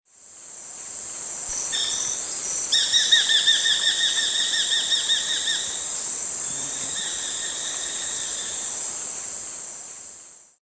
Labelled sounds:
Bat Falcon (Falco rufigularis)
- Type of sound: call
- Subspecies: rufigularis
- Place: Pastaza: Kapawi area, left bank Río Pastaza, Ecuador
- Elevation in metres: 250
- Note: Moore et al. 2013: Bird Sounds of Ecuador DVD During dive